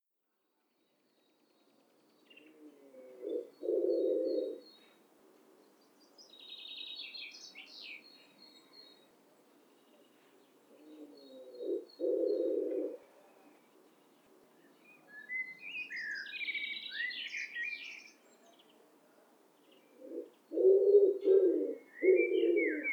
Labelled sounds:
Common Wood Pigeon (Columba palumbus)
- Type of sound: song
- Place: Essen-Werden, Ruhrgebiet, Nordrhein-Westfalen, Germany
- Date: 2015-05-14 12:30